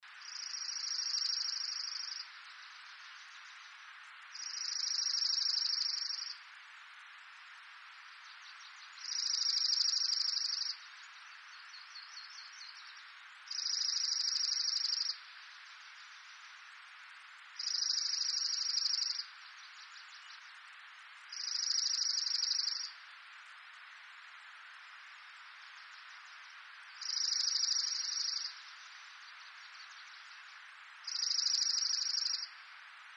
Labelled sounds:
Dark-eyed Junco (Junco hyemalis)
- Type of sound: song
- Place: Kantishna Airstrip (K5Z5), Denali National Park, AK, United States
- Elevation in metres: 459
- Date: 2015-06-05 07:30